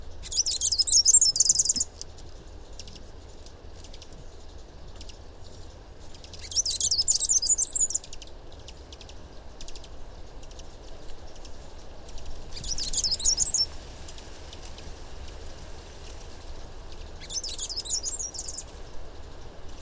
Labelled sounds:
Cinnamon-bellied Flowerpiercer (Diglossa baritula)
- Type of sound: song
- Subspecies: baritula
- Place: Volcan Nieve, Jalisco, Mexico
- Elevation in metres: 3000
- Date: 2017-01-08 07:30